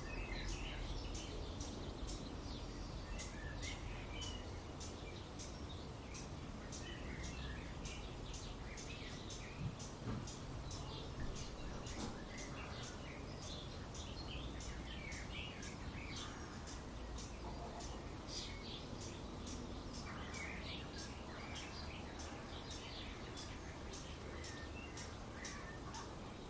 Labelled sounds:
Lesser Whitethroat (Curruca curruca)
- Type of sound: alarm call